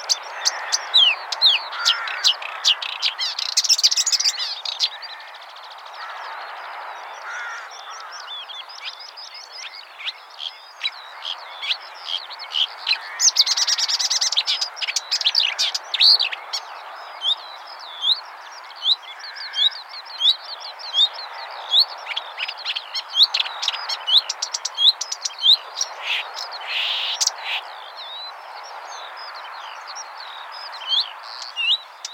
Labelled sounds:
Marsh Warbler (Acrocephalus palustris)
- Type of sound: song